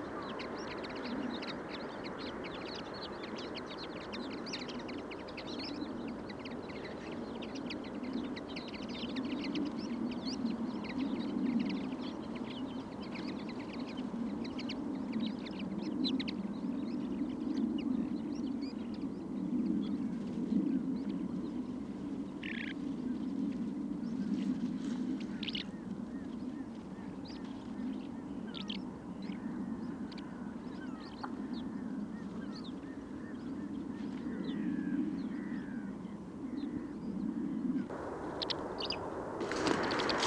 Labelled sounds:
Lapland Longspur (Calcarius lapponicus)
- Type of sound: flight call